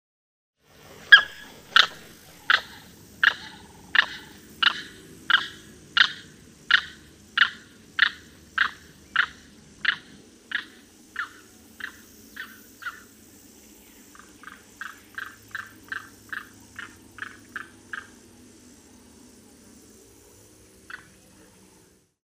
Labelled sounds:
Limpkin (Aramus guarauna)
- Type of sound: flight call
- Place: Orlando Wetlands, Christmas, Orange County, Florida, United States
- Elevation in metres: 0
- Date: 2013-07-20 10:39